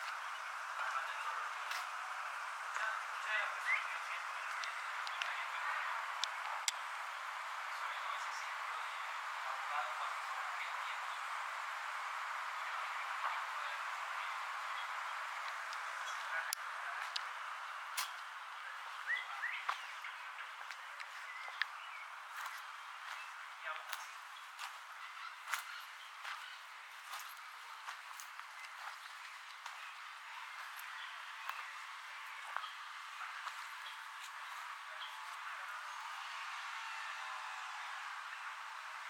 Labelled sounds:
Crested Bobwhite (Colinus cristatus)
- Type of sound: song